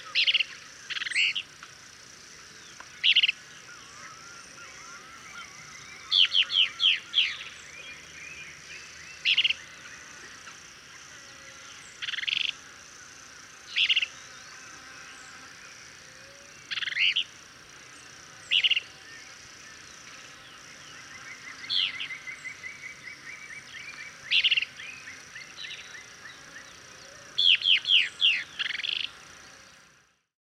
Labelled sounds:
Plain-crested Elaenia (Elaenia cristata)
- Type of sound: song